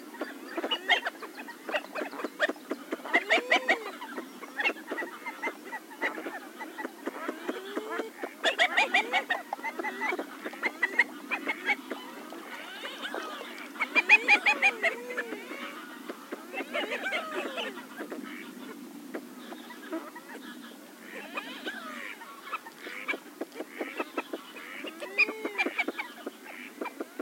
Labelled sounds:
Common Pochard (Aythya ferina)
- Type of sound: call
- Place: Den Hoorn Texel, Texel, Noord-Holland, Netherlands
- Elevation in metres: 0
- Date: 2013-04-26 19:00